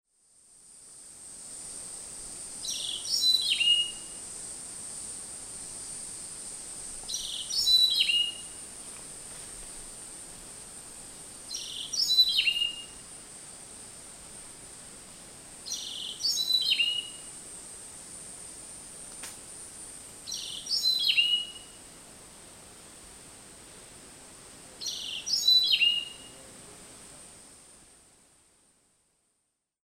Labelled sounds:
Black-headed Nightingale-Thrush (Catharus mexicanus)
- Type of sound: song
- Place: Montaña La Estrechura o Crudeza, Guata, Olancho, Honduras
- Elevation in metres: 1400
- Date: 2013-05-03 07:00